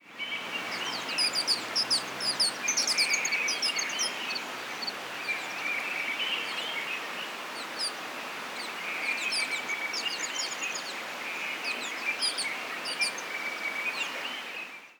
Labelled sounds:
Reunion Grey White-eye (Zosterops borbonicus)
- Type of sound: call
- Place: Roche Merveilleuse, Cilaos, Reunion Island, France
- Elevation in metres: 1400
- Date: 2017-09-28 15:35